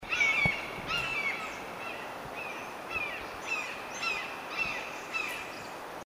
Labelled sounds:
Red-shouldered Hawk (Buteo lineatus)
- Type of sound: call
- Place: St. Marks NWR, Wakulla County, Florida, United States
- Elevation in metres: 0
- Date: 2021-03-20 12:00
- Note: Observed flying over marshy area. Recording unedited